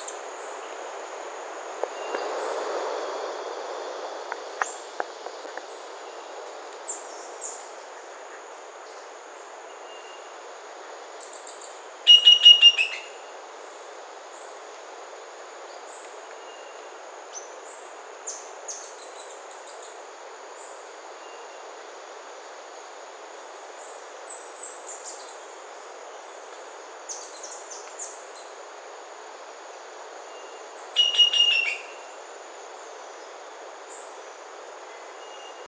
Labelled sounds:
Cinnamon Woodpecker (Celeus loricatus)
- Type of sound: song